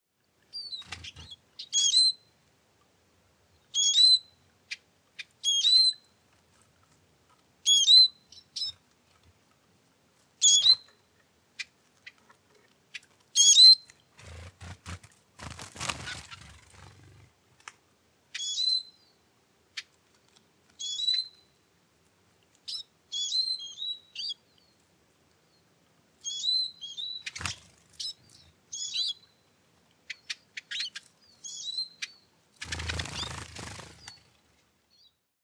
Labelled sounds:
Eurasian Siskin (Spinus spinus)
- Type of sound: call, flight call
- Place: Degersjön, Umeå Municipality, Västerbottens län, Sweden
- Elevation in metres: 50
- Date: 2022-03-30 17:30